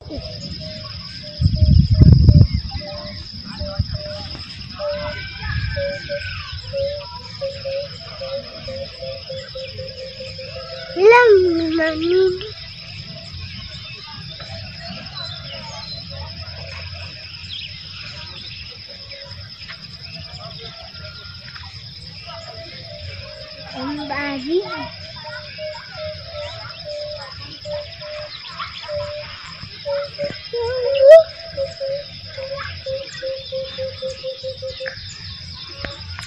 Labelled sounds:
Emerald-spotted Wood Dove (Turtur chalcospilos)
- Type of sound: song
- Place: Mandegee farm, oloitoktok, Kenya
- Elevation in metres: 1500
- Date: 2020-11-13 8:07